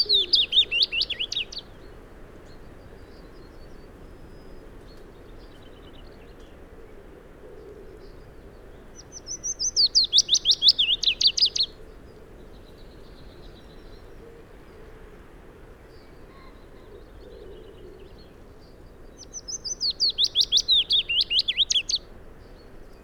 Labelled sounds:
Willow Warbler (Phylloscopus trochilus)
- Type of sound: song